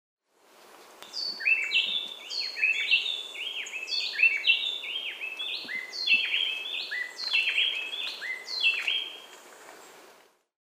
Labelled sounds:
Grey-breasted Wood Wren (Henicorhina leucophrys)
- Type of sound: song
- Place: El Palmar - arriba del Silencio, Corregimiento de Juntas, Ibagué, Tolima, Colombia
- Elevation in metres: 2600
- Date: 2017-10-19 11:43
- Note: La extensión inicial del todo el despliegue del canto está incompleta, no fue posible grabarla, por lo tanto este canto representa solo el corte final del mismo. Grabación hecha en el marco del Proyecto "Estudio técnico y participativo de la biodiversidad aviar del municipio de Ibagué – Tolima, como estrategia para la consolidación del ecoturismo de aves, la conservación de sus hábitats y el desarrollo de procesos de educación ambiental" Universidad de Ibagué - Rednatur - Colciencias